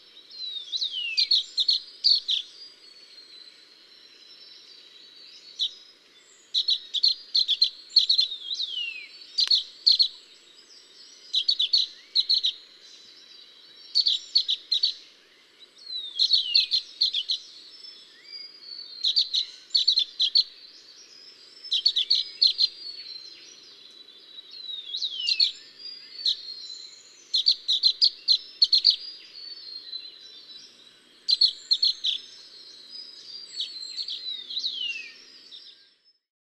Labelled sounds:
Black-capped White-eye (Zosterops atricapilla)
- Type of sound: song